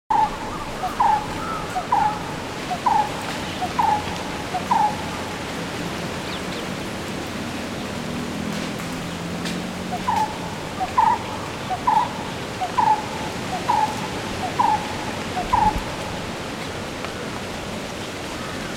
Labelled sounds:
Brown-headed Barbet (Psilopogon zeylanicus)
- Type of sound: call, song
- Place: Dehradun, Dehradun, Uttarakhand, India
- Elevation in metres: 600
- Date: 2019-04-13 16:00